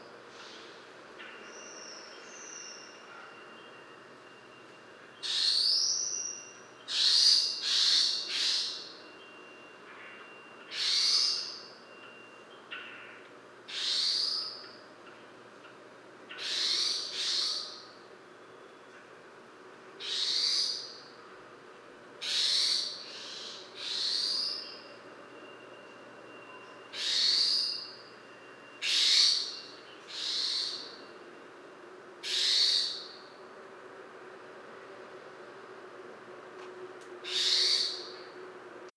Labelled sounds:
Taiwan Whistling Thrush (Myophonus insularis)
- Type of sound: call